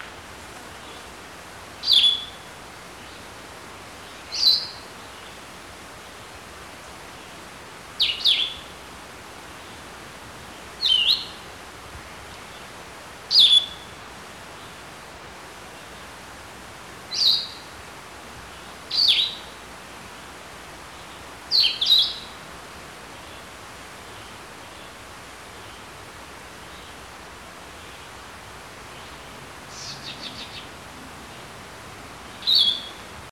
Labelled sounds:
Blue-headed Vireo (Vireo solitarius)
- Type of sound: song